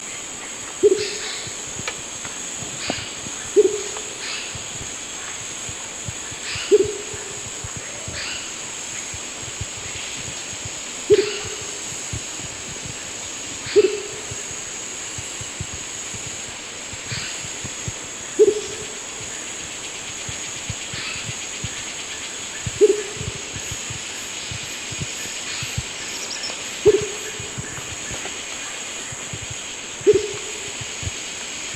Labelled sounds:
Rufous Motmot (Baryphthengus martii)
- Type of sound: song
- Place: Gareno Lodge, Napo, Ecuador
- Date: 2006-02-17 16:30
- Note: ID certainty 100%. (Archiv. tape 193 side A track 5 seq. A)